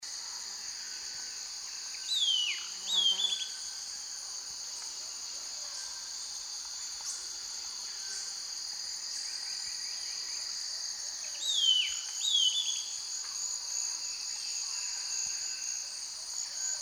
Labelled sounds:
Ringed Antpipit (Corythopis torquatus)
- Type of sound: song
- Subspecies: anthoides
- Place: Saül, French Guiana
- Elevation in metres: 220
- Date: 2015-02-20 07:17